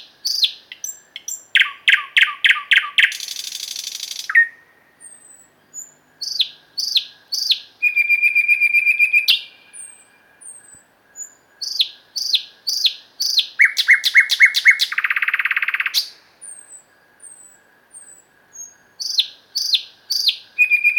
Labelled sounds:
Thrush Nightingale (Luscinia luscinia)
- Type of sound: song